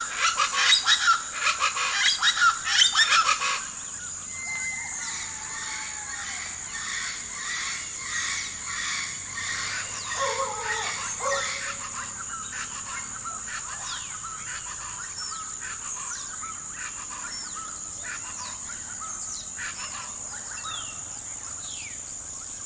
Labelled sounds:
Plain Chachalaca (Ortalis vetula)
- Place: Belmopan, Cayo District, Belize
- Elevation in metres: 60
- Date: 2022-04-02 07:30